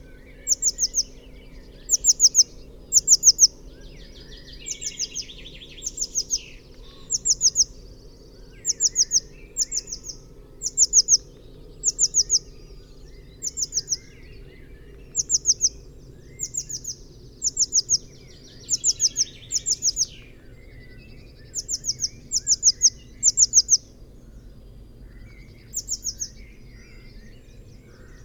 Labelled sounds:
Eurasian Blue Tit (Cyanistes caeruleus)
- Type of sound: call
- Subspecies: obscurus
- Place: Ryedale District (near West Lutton), North Yorkshire, England, United Kingdom
- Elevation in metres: 100
- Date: 2018-05-06 06:26